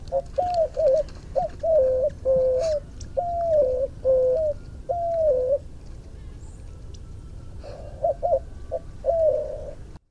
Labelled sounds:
White-winged Dove (Zenaida asiatica)
- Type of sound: song
- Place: San Pablo Etla, San Pablo Etla, Oaxaca, Mexico
- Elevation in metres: 1700
- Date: 2020-12-26 08:30